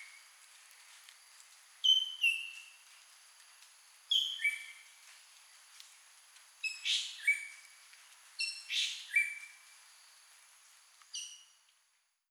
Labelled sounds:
Crow-billed Drongo (Dicrurus annectens)